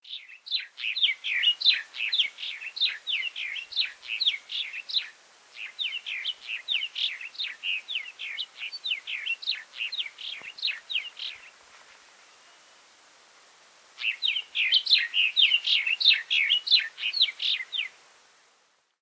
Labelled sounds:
Mountain Wheatear (Myrmecocichla monticola)
- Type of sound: song
- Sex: male
- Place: Karoo Gariep Nature Reserve, Hanover, Northern Cape, South Africa
- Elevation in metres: 1300
- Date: 2020-10-18 08:44
- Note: Two sequences of a displaying male flying overhead while calling